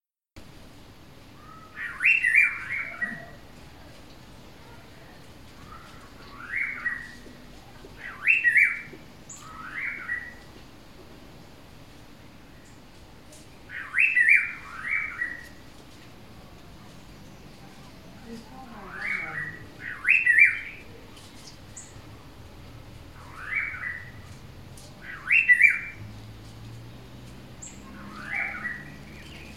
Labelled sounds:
Silver-eared Laughingthrush (Trochalopteron melanostigma)
- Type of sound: call
- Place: Doi Inthanon National Park, Summit, Thailand
- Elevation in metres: 2500
- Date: 2021-02-10 12:30